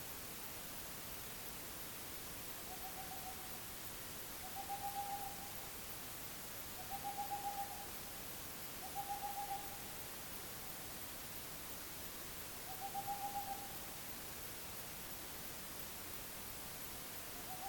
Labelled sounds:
Boreal Owl (Aegolius funereus)